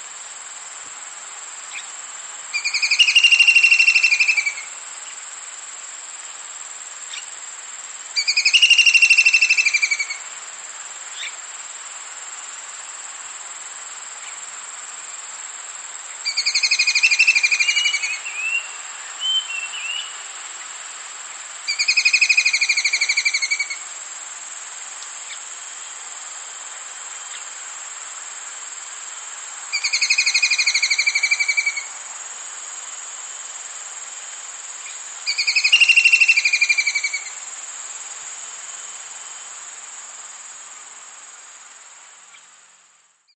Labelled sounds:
White-throated Kingfisher (Halcyon smyrnensis)
- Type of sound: song